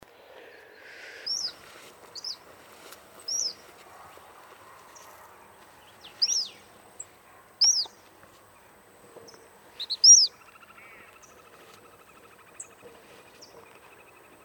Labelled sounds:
Southern Scrub Flycatcher (Sublegatus modestus)
- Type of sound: call
- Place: Barra do Quaraí, Brazil
- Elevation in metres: 70
- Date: 2004-08-27 11:01
- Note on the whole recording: Espinilho parkland. Part of this recording is a duplicate of XC81747. It was uploaded as a mystery by mistake